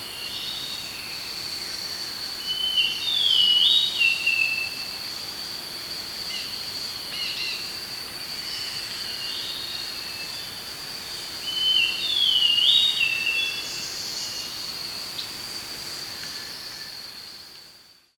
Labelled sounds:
Foothill Schiffornis (Schiffornis aenea)
- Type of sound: song